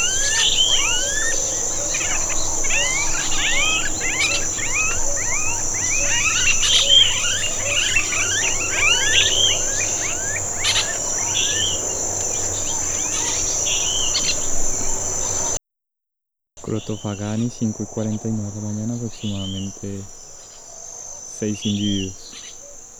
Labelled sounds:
Smooth-billed Ani (Crotophaga ani)
- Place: Palmito, Sucre, Colombia
- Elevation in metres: 0
- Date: 2023-08-02 05:45